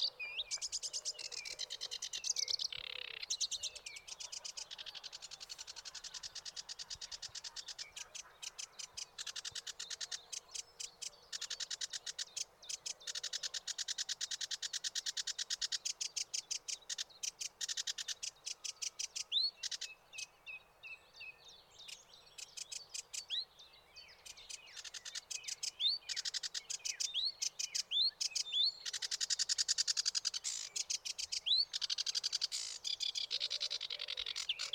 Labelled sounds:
Sedge Warbler (Acrocephalus schoenobaenus)
- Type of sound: song